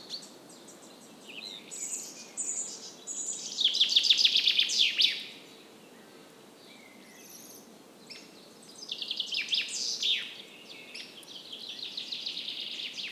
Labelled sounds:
Common Chaffinch (Fringilla coelebs)
- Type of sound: song